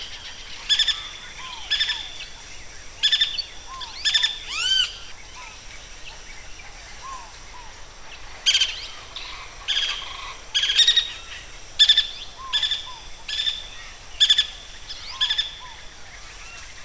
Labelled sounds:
Golden-cheeked Woodpecker (Melanerpes chrysogenys)
- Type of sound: call
- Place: Zipolite, Oaxaca, Mexico
- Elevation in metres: 0
- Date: 2001-03-15 07:00
- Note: ID certainty 100%. (Archiv. tape 123 side A track 1 seq. B)